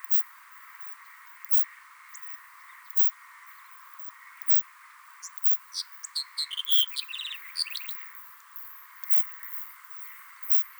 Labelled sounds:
Black-headed Bunting (Emberiza melanocephala)